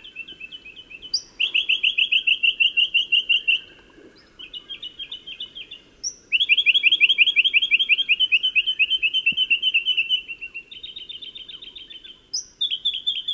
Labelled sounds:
Jacky Winter (Microeca fascinans)
- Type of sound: song